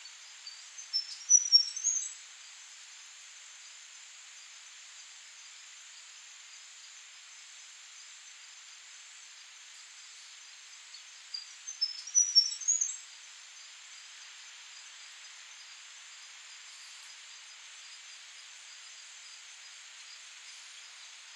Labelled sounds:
Grey Fantail (Rhipidura albiscapa)
- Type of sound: song